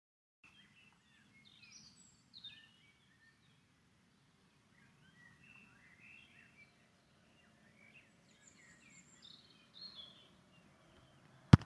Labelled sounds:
European Robin (Erithacus rubecula)
- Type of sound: song
- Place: Ss.208 Loc. Lago Di Tripoli, Provincia di Arezzo, Toscana, Italy
- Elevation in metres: 440
- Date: 2022-05-31 16:30